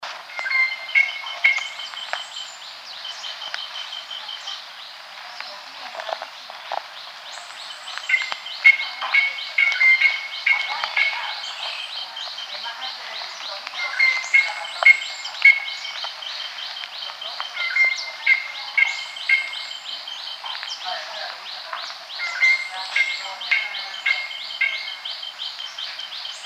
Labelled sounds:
Greater Racket-tailed Drongo (Dicrurus paradiseus)
- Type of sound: song
- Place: Baan Maka Chalet, near Kaengkrachan NP, Petchaburi, Thailand
- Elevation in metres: 140
- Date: 2015-10-20 06:30